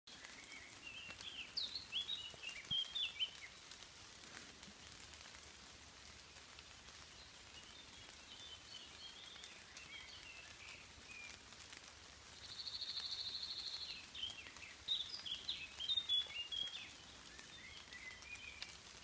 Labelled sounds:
Cirl Bunting (Emberiza cirlus)
- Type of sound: call, song
- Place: Marsac, Charente, Poitou-Charentes, France
- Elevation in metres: 80
- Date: 2015-06-29 14:00
- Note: The recording was not altered by any means. The bird was sitting on the top of a tree emitting recurring grasshopper-like chirping. It appeared to have a black band over the eye and was creamy brown on the breast. Song / call too short to be of grasshopper warbler and also wrong habitat. He repeated the same short (two second chirping) for long periods of time. Size perhaps slightly smaller than starling. The general habitat is fields, grazed pastures and patches of forest. Any help in identifying this species greatly appreciated